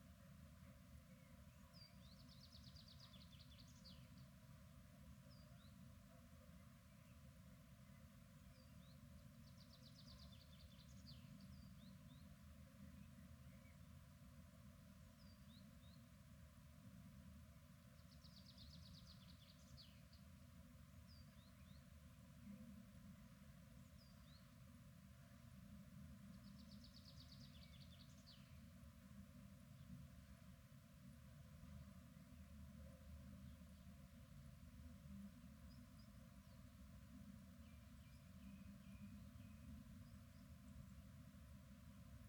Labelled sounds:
Song Thrush (Turdus philomelos)